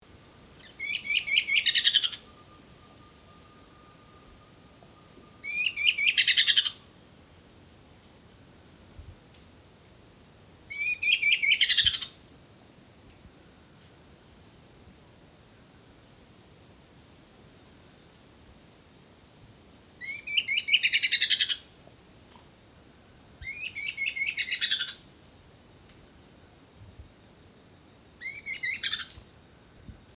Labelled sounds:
Wied's Tyrant-Manakin (Neopelma aurifrons)
- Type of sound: song
- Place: Poções, Bahia, Brazil
- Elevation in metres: 1000
- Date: 2017-08-09 8:34